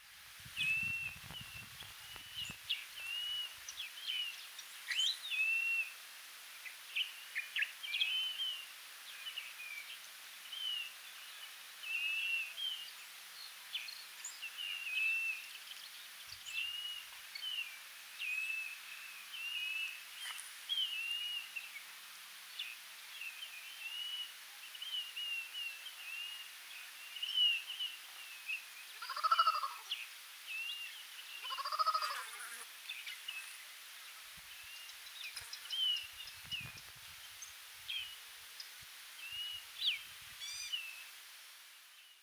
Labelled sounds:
Blue-naped Mousebird (Urocolius macrourus)
- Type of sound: call
- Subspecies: macrourus
- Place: Foret de Bokhol, Dagana, Senegal
- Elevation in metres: 10
- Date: 2018-01-05 09:00